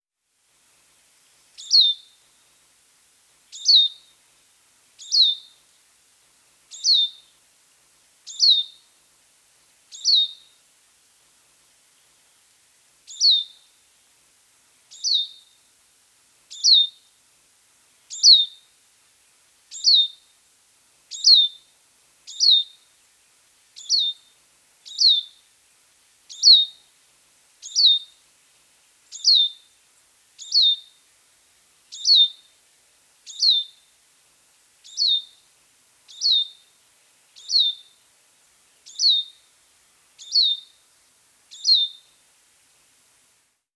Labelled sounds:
Hutton's Vireo (Vireo huttoni)
- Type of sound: song
- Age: adult
- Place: Madera Canyon area, AZ, United States
- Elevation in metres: 1500
- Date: 2022-05-04 08:31